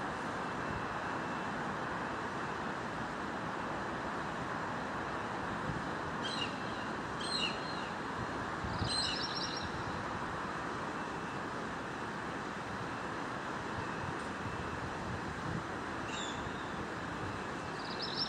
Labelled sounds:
Black Redstart (Phoenicurus ochruros)
- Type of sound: song